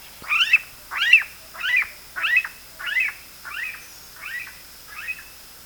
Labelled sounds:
Smooth-billed Ani (Crotophaga ani)
- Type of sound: song
- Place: Alto Bonito, Cañón del río Barbas, Vereda Cruces, Filandia, Quindío, Colombia
- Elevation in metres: 1850
- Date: 2008-01-15 16:10
- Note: ID accurancy: 100%. Habitat: Pasture with dispersed trees. Code: OHM021B_0202 Crotophaga ani. Equipment: Marantz PMD 222 with Sennheiser ME 66, TDK 60 SA-II